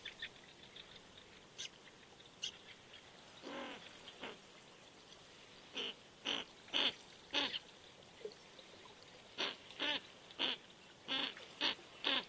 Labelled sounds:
Northern Raven (Corvus corax)
- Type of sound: call